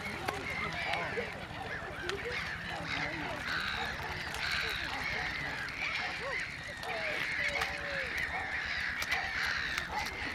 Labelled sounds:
Mute Swan (Cygnus olor)
- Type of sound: call